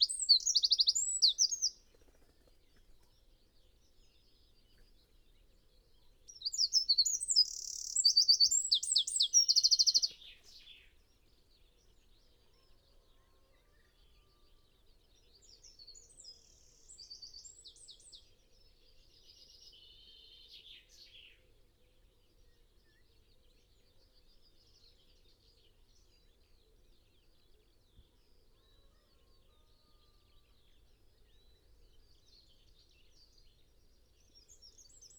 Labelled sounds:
Eurasian Wren (Troglodytes troglodytes)
- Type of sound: song